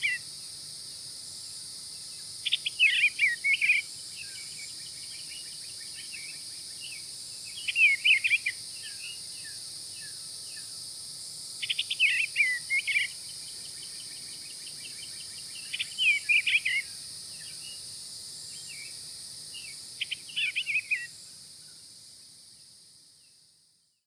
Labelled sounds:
Eastern Bluebird (Sialia sialis)
- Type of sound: song